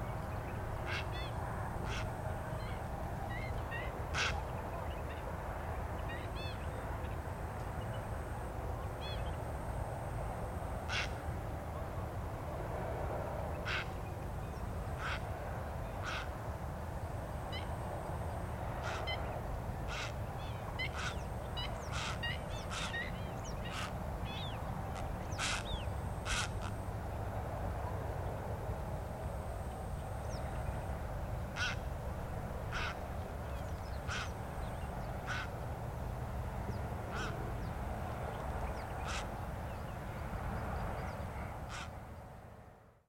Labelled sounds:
Purple Heron (Ardea purpurea)
- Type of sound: flight call